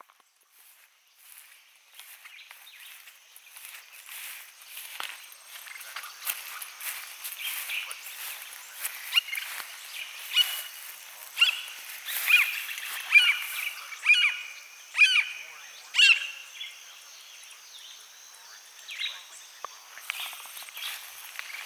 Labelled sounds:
Ridgway's Hawk (Buteo ridgwayi)
- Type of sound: call
- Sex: male
- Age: adult
- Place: Los Limones, Dominican Republic
- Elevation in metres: 280
- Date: 2023-02-27 08:30
- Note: Single male flew from woods to top of one of several trees in grasslands, perched at top about 15 meters above ground for about 20 minutes. Called only a few times, including the calls on this recording. Eventually, flew off toward forest